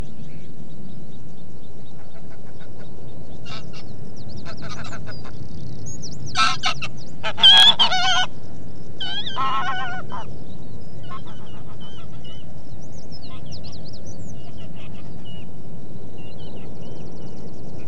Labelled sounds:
Greylag Goose (Anser anser)
- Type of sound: nocturnal flight call
- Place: Tacumshane, Wexford, County Wexford, Ireland
- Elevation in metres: 0
- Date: 2022-05-11 02:00